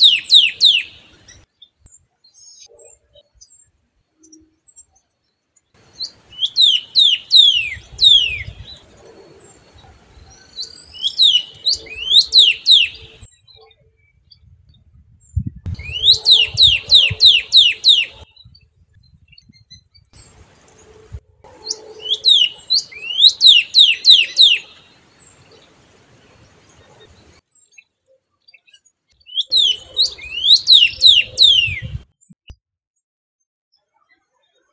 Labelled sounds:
Vermilion Cardinal (Cardinalis phoeniceus)
- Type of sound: aberrant